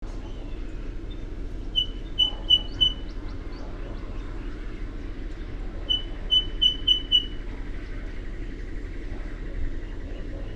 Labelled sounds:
Eastern Yellow Robin (Eopsaltria australis)
- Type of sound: song
- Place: Lamington National Park (near O'reilly), Queensland, Australia
- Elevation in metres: 900
- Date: 2011-10-24 07:00